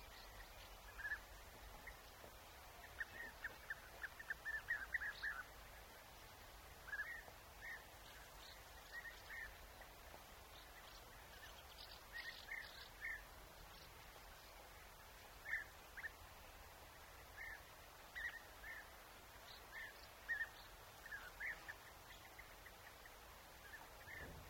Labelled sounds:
European Bee-eater (Merops apiaster)